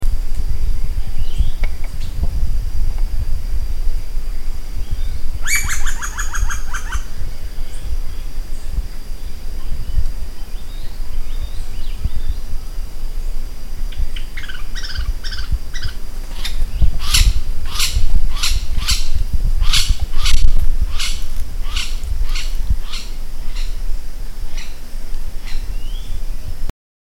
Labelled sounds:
Kaempfer's Woodpecker (Celeus obrieni)
- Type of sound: call, song
- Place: Santa Rita do Tocantins, Tocantins, Brazil
- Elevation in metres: 260
- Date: 2012-09-10 10:30